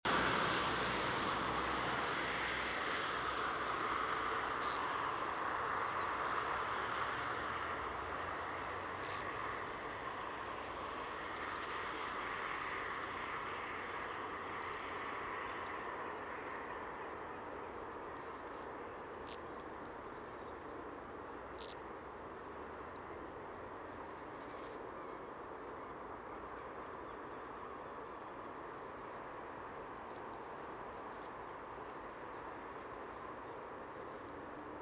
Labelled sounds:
Bohemian Waxwing (Bombycilla garrulus)
- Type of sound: call
- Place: Eilginn Ùr, Moreibh, Scotland, United Kingdom
- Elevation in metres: 30
- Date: 2020-12-23 10:30
- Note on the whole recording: Flock of 13 birds feeding in roadside trees